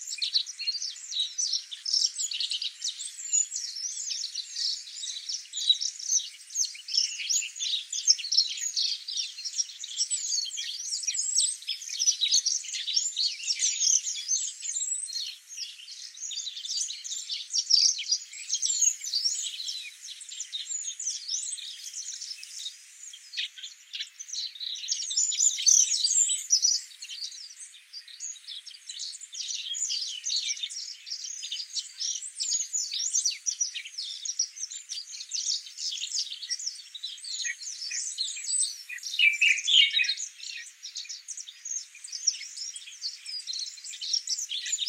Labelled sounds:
Black-faced Bunting (Emberiza spodocephala)
- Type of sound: song